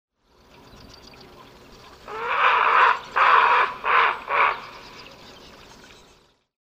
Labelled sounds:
Great Blue Heron (Ardea herodias)
- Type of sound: flight call
- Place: north end of Garst Rd, Calipatria, Imperial County, California, United States
- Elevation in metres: -70
- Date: 2018-01-31 10:00